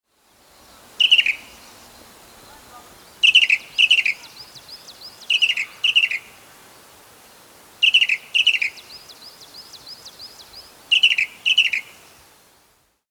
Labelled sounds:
Black-and-yellow Grosbeak (Mycerobas icterioides)
- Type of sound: song
- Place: Chawa Kandoo, Pakistan
- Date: 1996-06-17